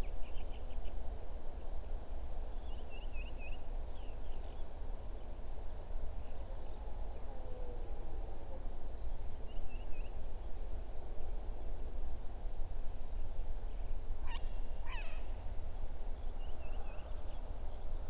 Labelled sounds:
Long-eared Owl (Asio otus)